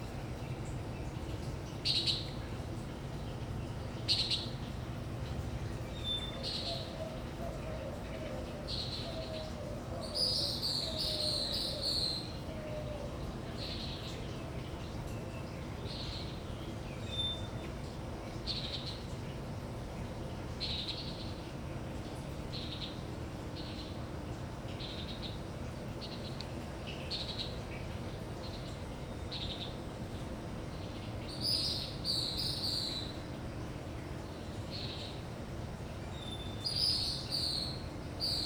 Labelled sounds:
Antillean Nighthawk (Chordeiles gundlachii)
- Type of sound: call
- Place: Playa Dorada, Puerto Plata, Dominican Republic
- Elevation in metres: 0
- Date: 2022-04-30 06:05